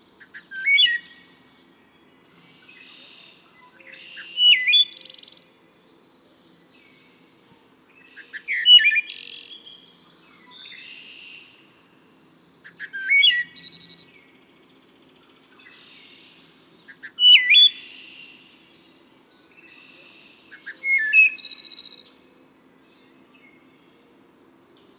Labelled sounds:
Wood Thrush (Hylocichla mustelina)
- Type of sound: song